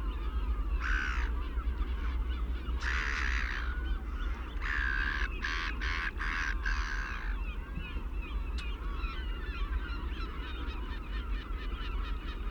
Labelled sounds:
Black-headed Gull (Chroicocephalus ridibundus)